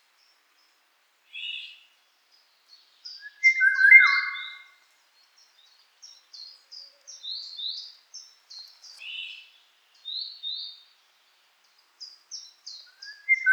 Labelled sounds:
Eurasian Golden Oriole (Oriolus oriolus)